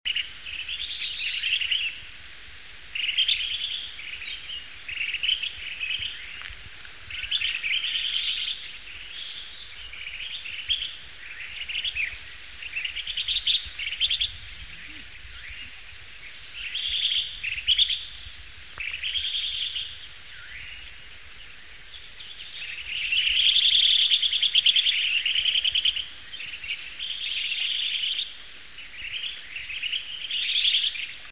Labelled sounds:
Crested Finchbill (Spizixos canifrons)
- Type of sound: call
- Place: Doi Lang, Chiangmai, Thailand
- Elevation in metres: 1920
- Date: 2007-11-26 10:35